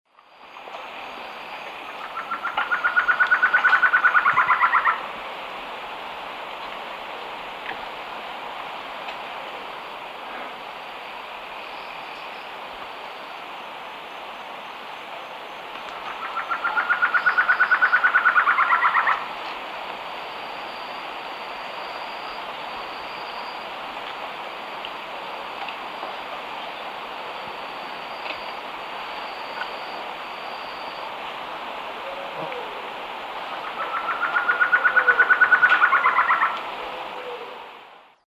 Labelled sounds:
Amazonian Antshrike (Thamnophilus amazonicus)
- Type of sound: song
- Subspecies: amazonicus
- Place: Orellana: Zancudococha (Laguna Iripari), Ecuador
- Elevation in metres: 200